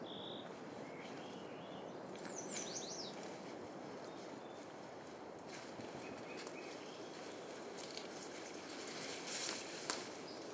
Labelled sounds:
American Redstart (Setophaga ruticilla)
- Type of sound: song
- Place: Arcata, Humboldt County, California, United States
- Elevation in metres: 0
- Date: 2015-07-09 12:14